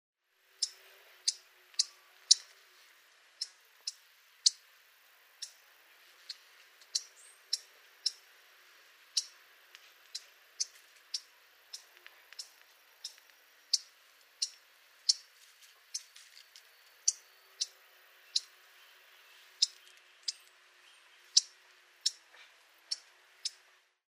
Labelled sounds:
Black-fronted Brushfinch (Atlapetes nigrifrons)